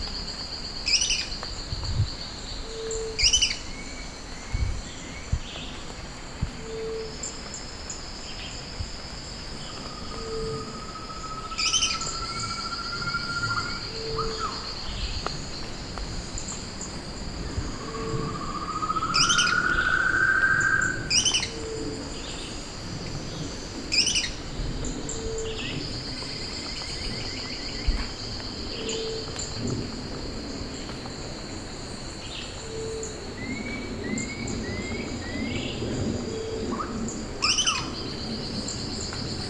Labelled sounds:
Serra do Mar Tyrannulet (Phylloscartes difficilis)
- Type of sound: song
- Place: Paraty, Rio de Janeiro, Brazil
- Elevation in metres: 1100
- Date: 2016-12-19 07:00